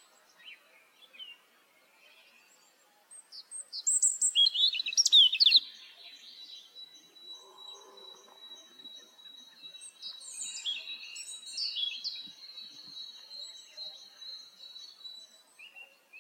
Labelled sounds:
European Robin (Erithacus rubecula)
- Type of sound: song